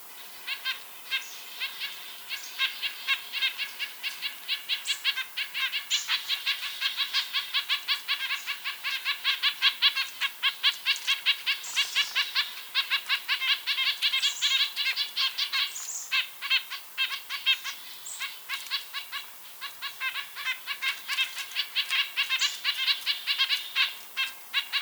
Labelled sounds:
Red-breasted Nuthatch (Sitta canadensis)
- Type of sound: call